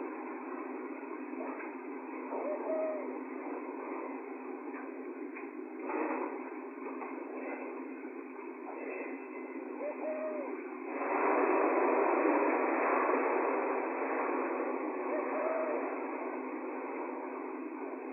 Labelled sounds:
Eurasian Collared Dove (Streptopelia decaocto)